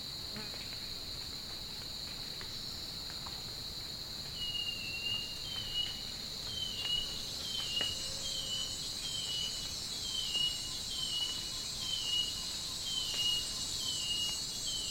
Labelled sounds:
Cinereous Mourner (Laniocera hypopyrra)